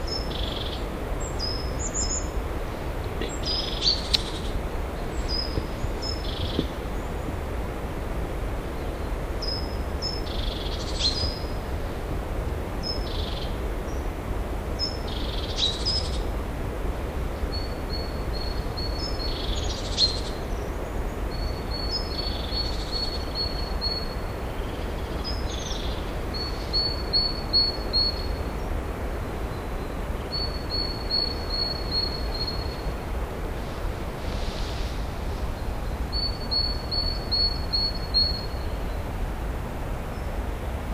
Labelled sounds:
Great Tit (Parus major)